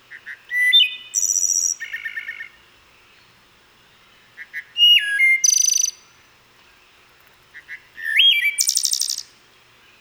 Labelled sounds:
Wood Thrush (Hylocichla mustelina)
- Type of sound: dawn song